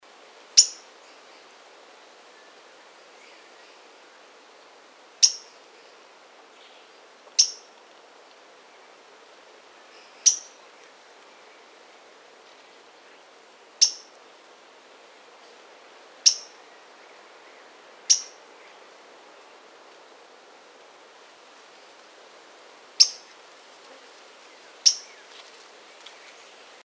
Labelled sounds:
Rufous-breasted Leaftosser (Sclerurus scansor)
- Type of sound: call
- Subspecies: cearensis
- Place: Serra de Baturité, Ceará, Brazil
- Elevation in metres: 1050
- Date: 2006-01-07 09:15